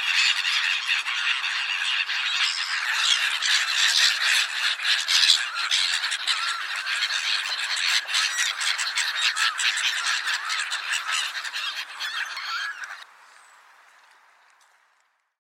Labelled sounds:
Black-headed Gull (Chroicocephalus ridibundus)